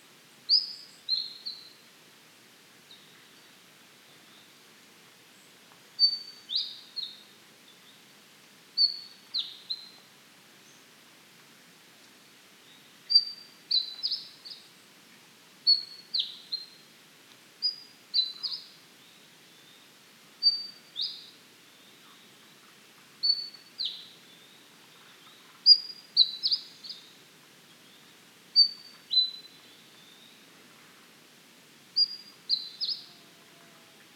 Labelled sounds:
Rufous-gorgeted Flycatcher (Ficedula strophiata)
- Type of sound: song